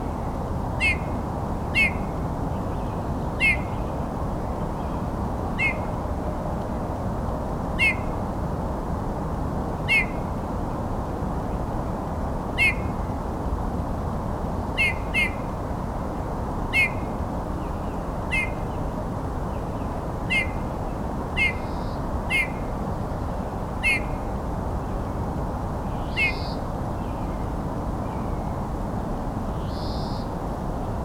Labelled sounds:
Eurasian Bullfinch (Pyrrhula pyrrhula)